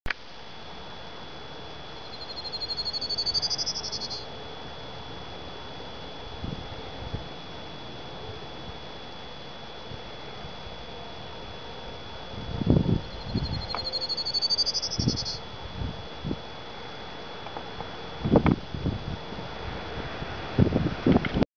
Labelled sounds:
Prairie Warbler (Setophaga discolor)
- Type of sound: song
- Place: Hastings Sand Coulee S.N.A., Dakota County, Minnesota, United States
- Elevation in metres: 220
- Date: 2016-06-15 13:30